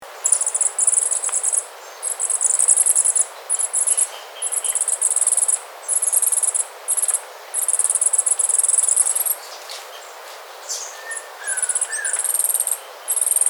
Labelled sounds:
Pearled Treerunner (Margarornis squamiger)
- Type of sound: call?
- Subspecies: perlatus
- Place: Reserva Tapichalaca, Valladolid, Zamora-Chinchipe, Ecuador
- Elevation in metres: 2300
- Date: 2007-12-28 15:00
- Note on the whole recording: given from a pair on the edge of a mixed flock